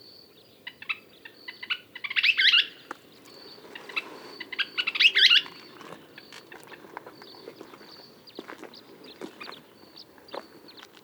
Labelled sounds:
Western Kingbird (Tyrannus verticalis)
- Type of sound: song